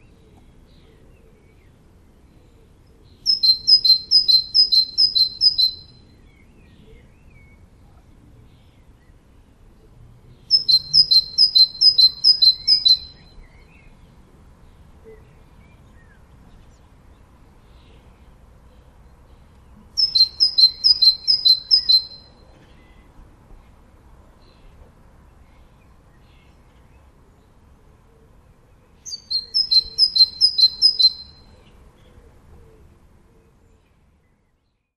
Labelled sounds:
Great Tit (Parus major)
- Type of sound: song